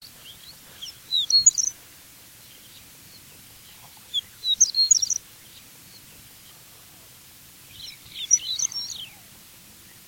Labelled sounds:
Temminck's Lark (Eremophila bilopha)
- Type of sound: song
- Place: Tagdilt Track, Boumalne du Dades, Morocco
- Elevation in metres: 1600
- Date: 2012-04-30 06:00